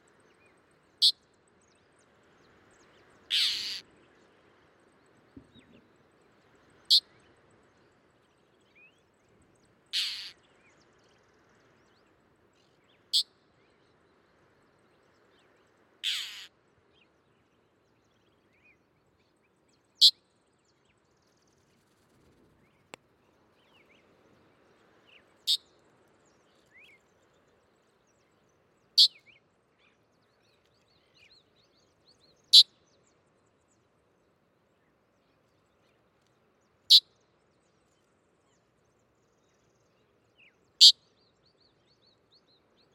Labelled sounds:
Chalk-browed Mockingbird (Mimus saturninus)
- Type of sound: call